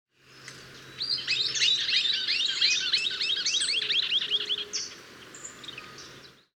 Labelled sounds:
Scimitar-billed Woodcreeper (Drymornis bridgesii)
- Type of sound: call
- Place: Taco Pozo, Chaco, Argentina
- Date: 2013-10-22 08:00